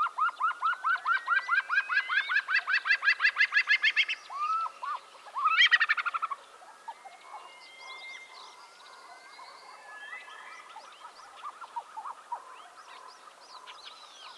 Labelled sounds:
Altai Snowcock (Tetraogallus altaicus)